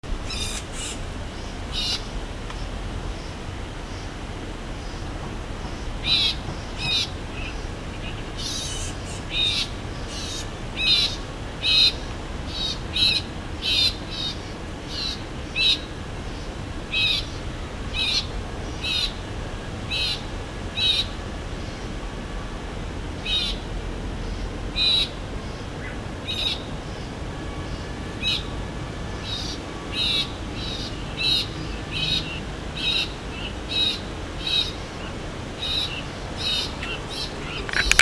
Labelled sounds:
Rimatara Reed Warbler (Acrocephalus rimitarae)
- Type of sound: begging call, call
- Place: Amaru, Rimatara, French Polynesia, France
- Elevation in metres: 10
- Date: 2011-02-16 14:00